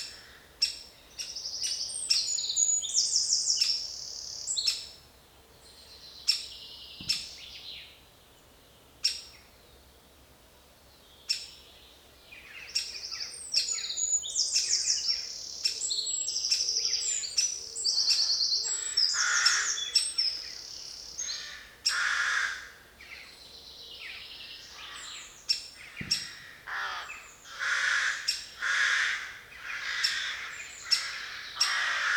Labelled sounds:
Great Spotted Woodpecker (Dendrocopos major)